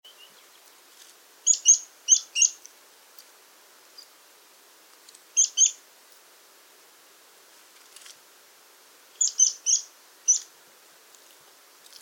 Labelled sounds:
Meadow Pipit (Anthus pratensis)
- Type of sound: alarm call, call, flight call
- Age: adult
- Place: Lierne, Trøndelag, Norway
- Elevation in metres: 650
- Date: 2020-06-09 13:30